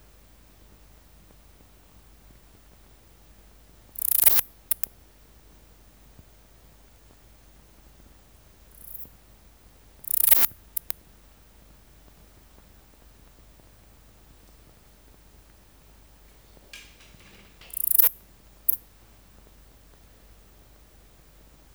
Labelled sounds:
Asturian Saddle Bush-cricket (Lluciapomaresius asturiensis)
- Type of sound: calling song
- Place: D. Vila Real, S. de Alvao, Mondim de Basto, Portugal
- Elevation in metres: 700
- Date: 1993-09-13